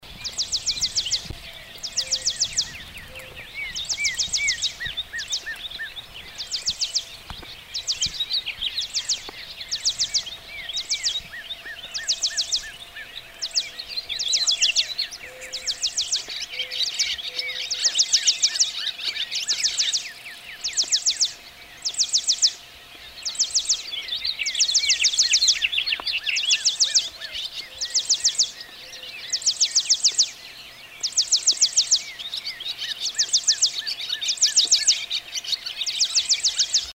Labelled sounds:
Chipping Sparrow (Spizella passerina)
- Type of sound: song
- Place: Kerr Wildlife Management Area, Kerr County, Texas, United States
- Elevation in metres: 650
- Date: 2013-06-28 06:30